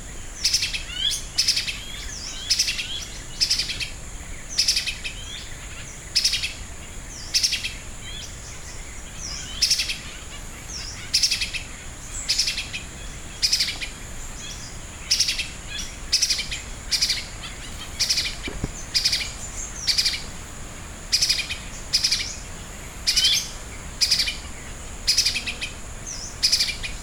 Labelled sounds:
Grey-breasted Spiderhunter (Arachnothera modesta)
- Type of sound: call
- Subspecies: caena
- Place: Kaeng Krachan National Park, Panoenthung Campsite, Km 32, Phetchaburi, Thailand
- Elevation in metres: 950
- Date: 2017-02-02 13:30